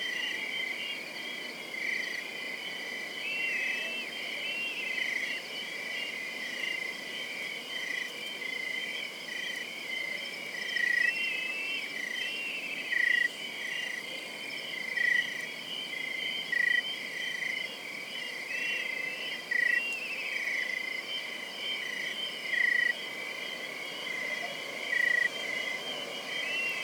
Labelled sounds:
Montane Nightjar (Caprimulgus poliocephalus)
- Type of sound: song